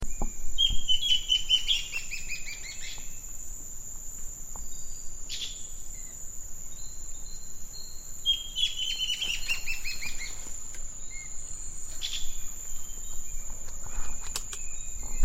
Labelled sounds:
Guianan Warbling Antbird (Hypocnemis cantator)
- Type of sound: call, song
- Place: Urucará, Brazil